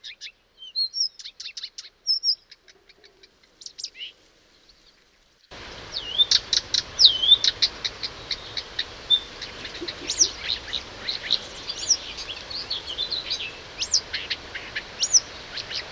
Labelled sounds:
Blyth's Reed Warbler (Acrocephalus dumetorum)
- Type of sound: song